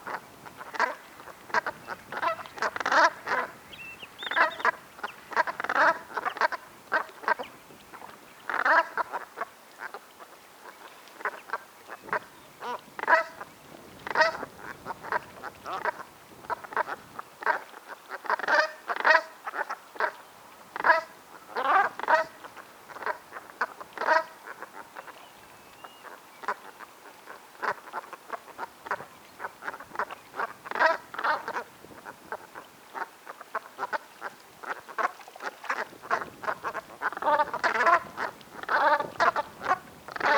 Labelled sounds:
Brant Goose (Branta bernicla)
- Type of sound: alarm call, call, flight call, flock alarming then taking off
- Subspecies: bernicla
- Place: Île de Ré, France
- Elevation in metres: 0
- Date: 2017-12-03 14:00